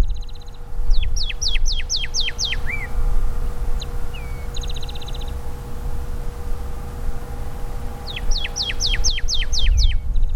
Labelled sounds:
Pyrrhuloxia (Cardinalis sinuatus)
- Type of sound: song